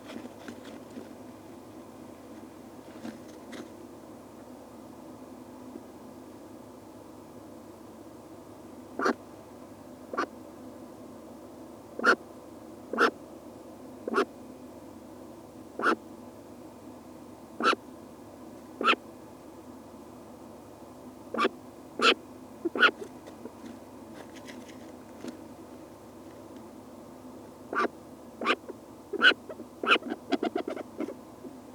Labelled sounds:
Snow Petrel (Pagodroma nivea)
- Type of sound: call